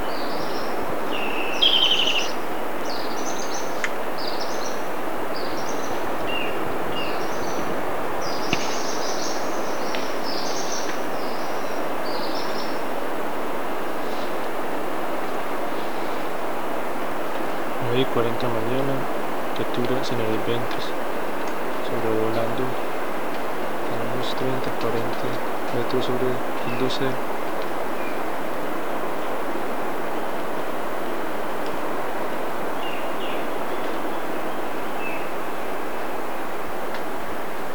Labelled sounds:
Grey-rumped Swift (Chaetura cinereiventris)
- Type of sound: flight call